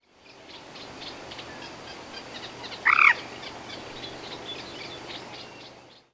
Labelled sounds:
Common Moorhen (Gallinula chloropus)
- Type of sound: call
- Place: Marjal dels Moros (Sagunt), Valencia, Comunidad Valenciana, Spain
- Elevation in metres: 0
- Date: 2020-06-18 06:33